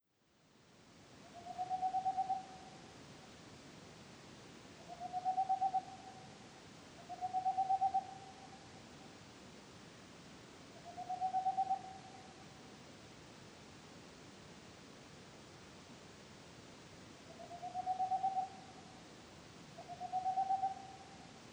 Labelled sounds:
Boreal Owl (Aegolius funereus)
- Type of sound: song
- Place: Umeå stad, Västerbottens län, Sweden
- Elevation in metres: 10
- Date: 2022-02-28 02:00